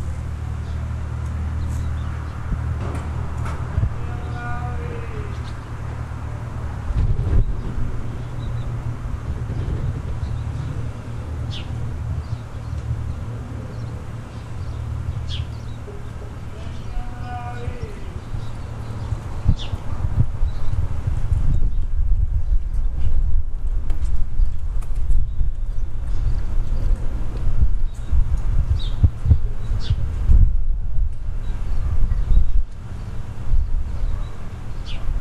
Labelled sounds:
House Sparrow (Passer domesticus)
- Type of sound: call